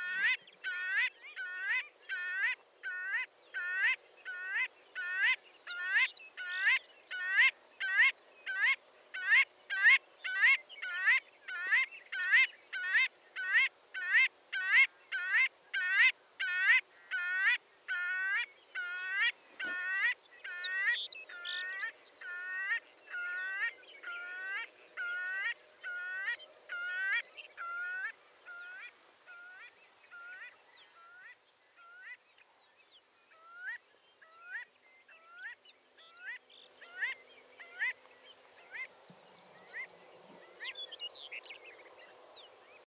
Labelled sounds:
Marbled Godwit (Limosa fedoa)
- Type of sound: call